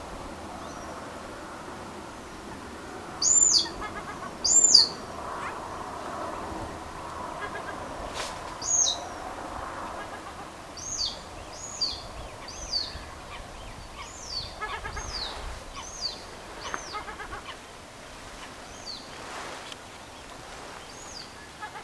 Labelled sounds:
Western Marsh Harrier (Circus aeruginosus)
- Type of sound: begging call